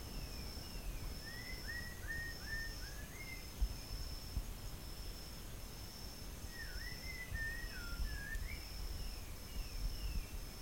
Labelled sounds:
Rufous-tailed Shama (Copsychus pyrropygus)
- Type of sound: song
- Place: SAFE project, Sabah, Borneo, Malaysia
- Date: 2019-11-18 00:00
- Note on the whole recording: Recorded at the edge of a 100-ha forest plot. Applied sound amplification: 10dB